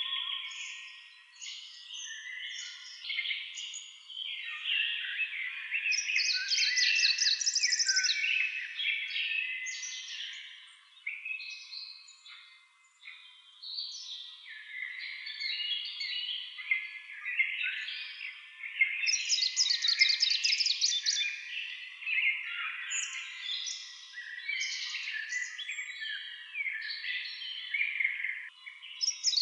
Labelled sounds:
Greenish Warbler (Phylloscopus trochiloides)
- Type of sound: song